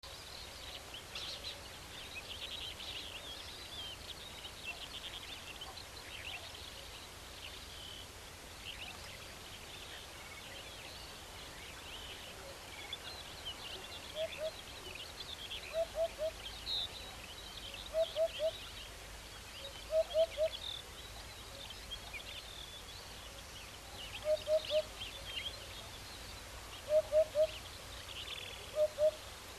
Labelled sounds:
Eurasian Hoopoe (Upupa epops)
- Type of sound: song
- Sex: male
- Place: la lantejuela, sevilla, andalucía, Spain
- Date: 2016-05-20
- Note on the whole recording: Parte 1 de 3. Un macho cantando sin parar posado en un árbol. Los cortes se han realizado para evitar un excesivo peso de los audios que impida su subida, pero la canción se prolongó de continuo. Grabación realizada al pie de un árbol rodeado de un mosaico de olivares, campos de cereal y tierras valdías con un cortijo avandonado cerca